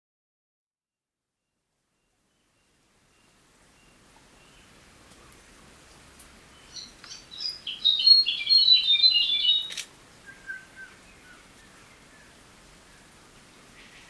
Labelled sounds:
Dimorphic Fantail (Rhipidura brachyrhyncha)
- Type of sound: song
- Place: Enga Province; Kumul Lodge, Papua New Guinea
- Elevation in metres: 2800
- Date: 2012-07-24 08:30